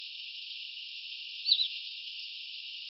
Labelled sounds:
Wood Sandpiper (Tringa glareola)
- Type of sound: nocturnal flight call
- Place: Ternate (near Pacit), Provincia di Varese, Lombardia, Italy
- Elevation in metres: 300
- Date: 2017-04-25 23:54
- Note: Night migration in the rain!